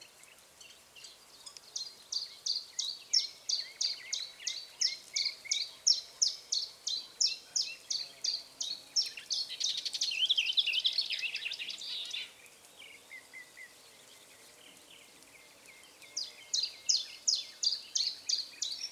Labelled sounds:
Common Chiffchaff (Phylloscopus collybita)
- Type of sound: song